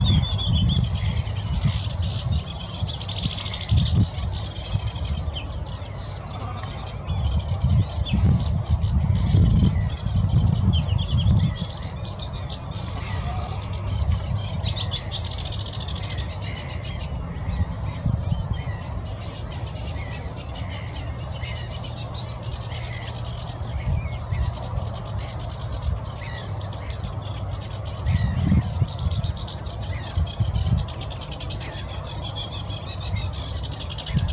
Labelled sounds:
Sedge Warbler (Acrocephalus schoenobaenus)
- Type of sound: song
- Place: Gothenburg, Gothenburg Municipality, Västra Götalands län, Sweden
- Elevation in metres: 0
- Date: 2019-05-10 06:41